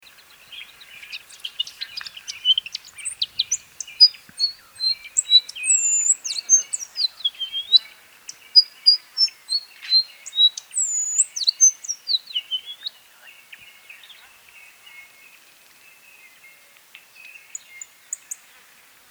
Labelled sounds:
Purple Grenadier (Granatina ianthinogaster)
- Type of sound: song
- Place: Buduluk, Oromia, Ethiopia
- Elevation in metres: 1500
- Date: 2015-12-21